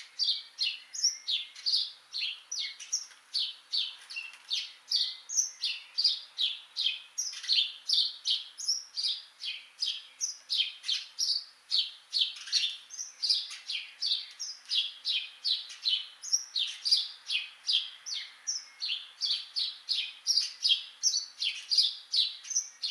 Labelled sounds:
House Sparrow (Passer domesticus)